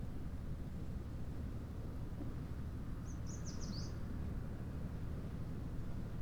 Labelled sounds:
American Yellow Warbler (Setophaga aestiva)
- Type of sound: nocturnal flight call
- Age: adult
- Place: Municipality Of Leamington (near Wheatley), Essex County, Ontario, Canada
- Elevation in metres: 180
- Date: 2023-05-08 03:20